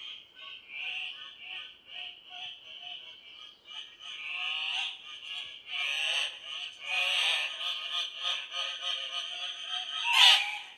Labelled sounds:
Andean Cock-of-the-rock (Rupicola peruvianus)